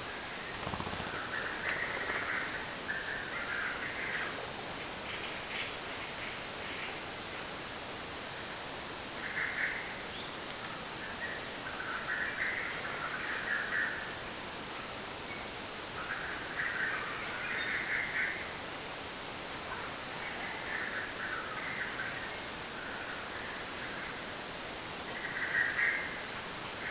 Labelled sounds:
Little Greenbul (Eurillas virens)
- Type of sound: call